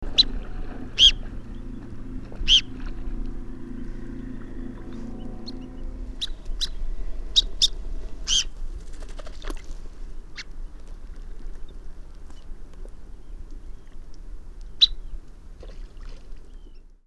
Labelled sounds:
Red Phalarope (Phalaropus fulicarius)
- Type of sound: call, flight call
- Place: Svalbard, Norway
- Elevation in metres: 20
- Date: 2007-07-04